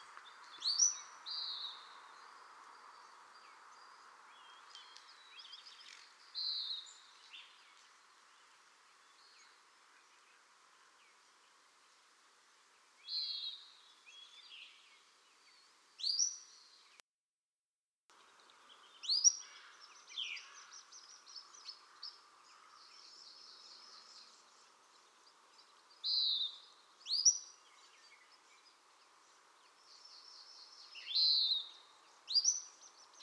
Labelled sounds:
Cordilleran Flycatcher (Empidonax occidentalis)
- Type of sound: song
- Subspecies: hellmayri
- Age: adult
- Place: Flagstaff, Coconino County, Arizona, United States
- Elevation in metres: 2400
- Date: 2020-07-18 08:26